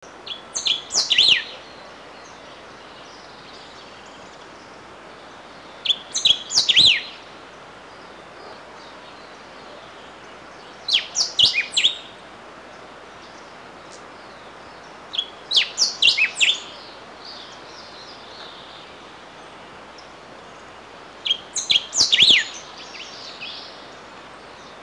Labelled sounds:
Golden-billed Saltator (Saltator aurantiirostris)
- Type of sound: song
- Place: Machacancha - Calca (Vilcanota Valley), Peru
- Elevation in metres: 3200
- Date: 2007-10-08 06:30
- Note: Breeding songs, complex type